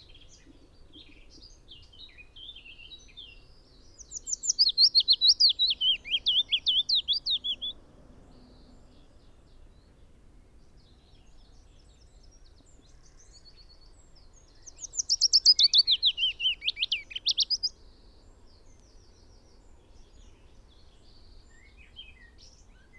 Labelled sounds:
Willow Warbler (Phylloscopus trochilus)
- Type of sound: song